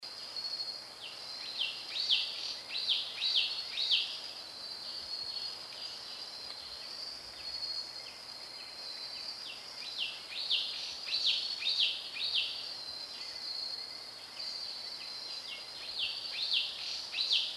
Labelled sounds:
Yellow-green Grosbeak (Caryothraustes canadensis)
- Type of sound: dawn song
- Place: Estação Ecológica de Murici, Murici, Alagoas, Brazil
- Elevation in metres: 580
- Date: 2002-10-12 4:45